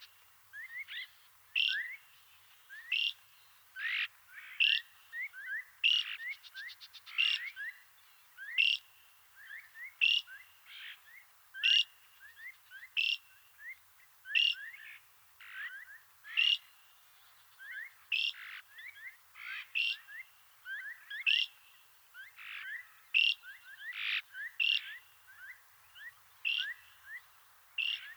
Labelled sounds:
Phainopepla (Phainopepla nitens)